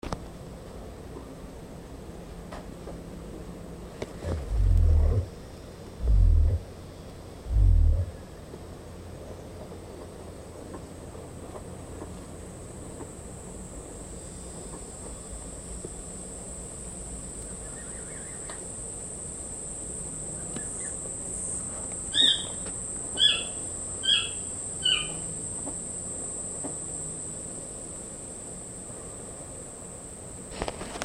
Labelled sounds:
Southern Cassowary (Casuarius casuarius)
- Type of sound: call
- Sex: male
- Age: juvenile
- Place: Cassowary House, Kuranda, Queensland, Australia
- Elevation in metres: 360
- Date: 2013-03-17 11:00
- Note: Over the past few days I spent several hours trying to tape the deep infrasonic 3 or 4 syllabled "departure call" of our male Cassowary, which he gives once or maybe twice each visit, over a couple of hours stay, and only in the mornings oddly enough. He bows his head and fluffs out the neck and back feathers to give this very deep rolling grunt, which you can feel in the pit of your stomach. I finally got it this morning, with him just below me off our veranda, but when I play back the ME 66 Sennheiser mike does not seem to have picked it up! Very disappointing